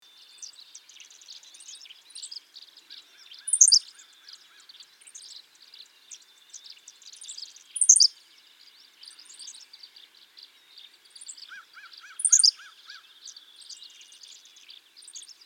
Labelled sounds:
Henslow's Sparrow (Centronyx henslowii)
- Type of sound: song
- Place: Richardson Nature Center, Hennepin, Minnesota, United States
- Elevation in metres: 280
- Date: 2013-05-20 06:02
- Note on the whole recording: Extended cut from the same bird as XC134237. Singing from a perch on dead grasses (Sorghastrum nutans, I believe) at the border of a prairie area. The bird alternated between a couple of perches during this recording, both about about 10-15m away from the microphone. Overcast. Recorded with homemade parabolic reflector. Filtered noise below 2kHz